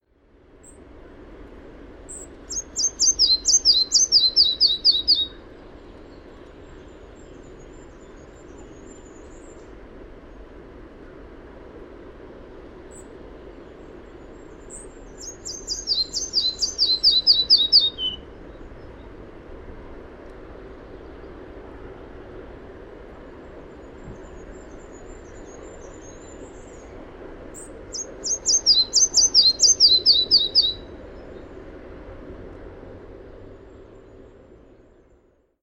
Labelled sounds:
Red-breasted Flycatcher (Ficedula parva)
- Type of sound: song
- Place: Taberg station, Jönköping, Jönköpings län, Sweden
- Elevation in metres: 220
- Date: 2019-05-16 09:00